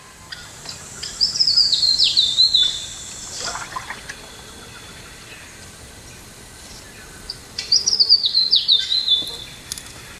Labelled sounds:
Green Crombec (Sylvietta virens)
- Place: Bakoumba, Lekoko, Haut-Ogooue, Gabon
- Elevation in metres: 550
- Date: 2021-04-22 10:42
- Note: In a riparian forest, near water, in thick vegetation